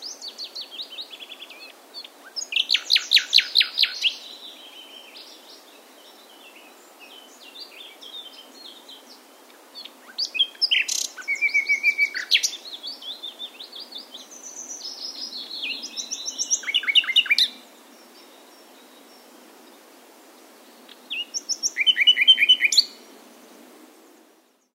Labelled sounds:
Common Nightingale (Luscinia megarhynchos)
- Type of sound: song